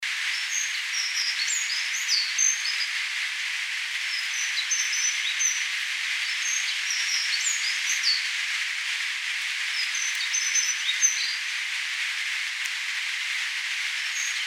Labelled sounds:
Plumbeous Water Redstart (Phoenicurus fuliginosus)
- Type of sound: song
- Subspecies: fuliginosus
- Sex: male
- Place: Meitian Zhou, Wuyuan, Jiangxi Province, China
- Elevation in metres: 80
- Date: 2014-05-15 16:00